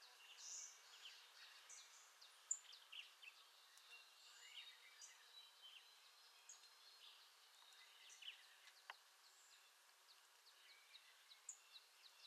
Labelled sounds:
Brown-backed Solitaire (Myadestes occidentalis)
- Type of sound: song